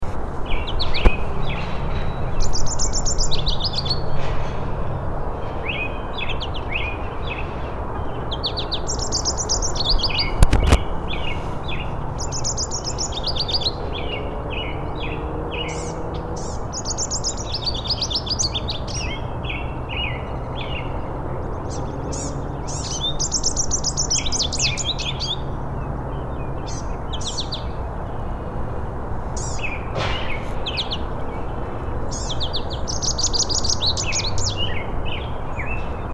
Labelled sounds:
American Goldfinch (Spinus tristis)
- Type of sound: call, song
- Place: Camenisch Park, Federal Heights, Adams County, Colorado, United States
- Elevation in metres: 1700
- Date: 2016-05-12 06:37